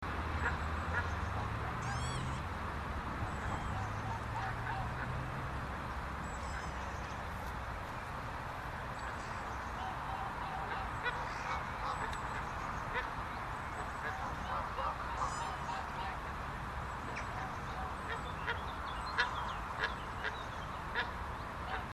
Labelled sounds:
Northern Lapwing (Vanellus vanellus)
- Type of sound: call
- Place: Genneper Parken, Eindhoven, Noord-Brabant, Netherlands
- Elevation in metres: 20
- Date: 2019-04-19 16:33